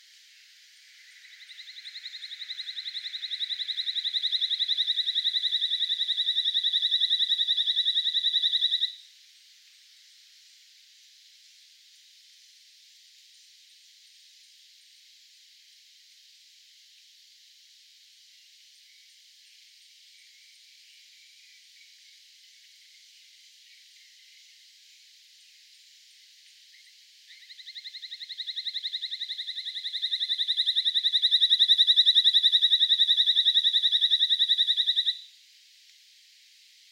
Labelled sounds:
Blue Paradise Flycatcher (Terpsiphone cyanescens)
- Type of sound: song
- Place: Forest near Sabang, Puerto Princesa, Palawan, MIMAROPA, Philippines
- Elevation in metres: 90
- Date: 2016-05-11 09:30